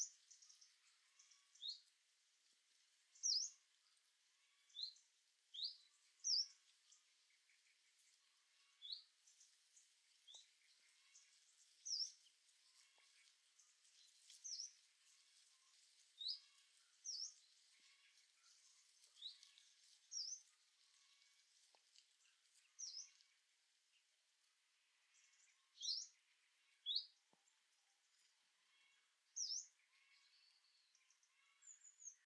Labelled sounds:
Yellow-browed Warbler (Phylloscopus inornatus)
- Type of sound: call